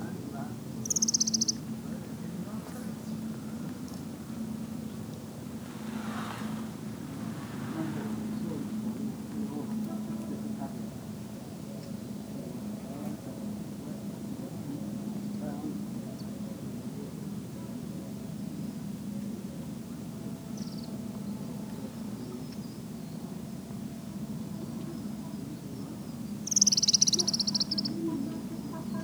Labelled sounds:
Rufous-fronted Prinia (Prinia buchanani)
- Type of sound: call
- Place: Tal Chapar, Rajasthan, India
- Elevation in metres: 300
- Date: 2023-01-17 15:30